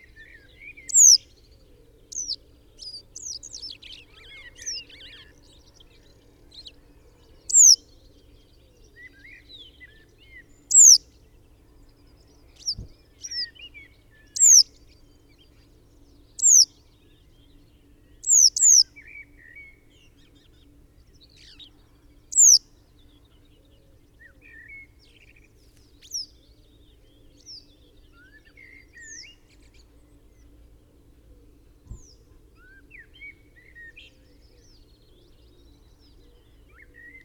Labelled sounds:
Western Yellow Wagtail (Motacilla flava)